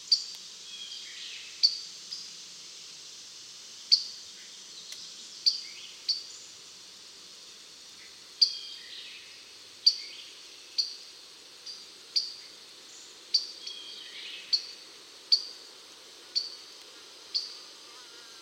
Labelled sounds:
Blue Grosbeak (Passerina caerulea)
- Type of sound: call